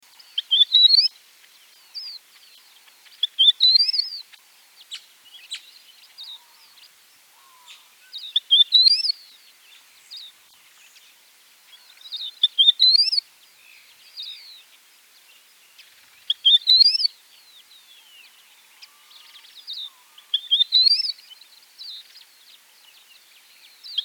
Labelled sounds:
Large-billed Lark (Galerida magnirostris)
- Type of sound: song
- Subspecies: harei
- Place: Aloe Canyons area, Swellendam Local Municipality, Overberg District Municipality, Western Cape, South Africa
- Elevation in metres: 90
- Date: 2019-11-18 06:04